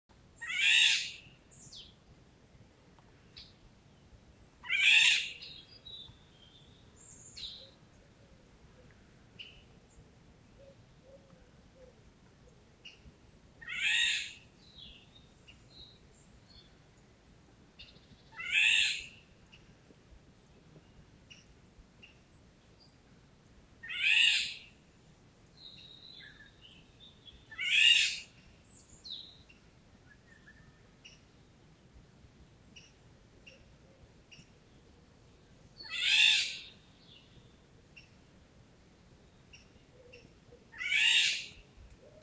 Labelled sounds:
Eurasian Golden Oriole (Oriolus oriolus)
- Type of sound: call
- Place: Oder-Spree (near Storkow (Mark)), Brandenburg, Germany
- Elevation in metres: 40
- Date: 2016-07-16 06:05